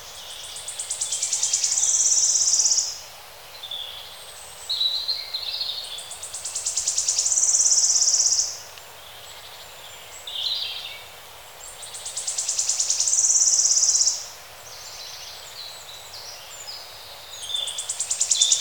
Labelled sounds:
Wood Warbler (Phylloscopus sibilatrix)
- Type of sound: song